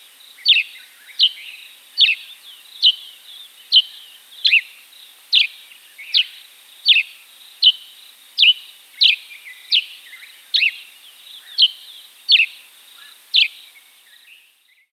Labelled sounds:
Southern Grey-headed Sparrow (Passer diffusus)
- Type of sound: song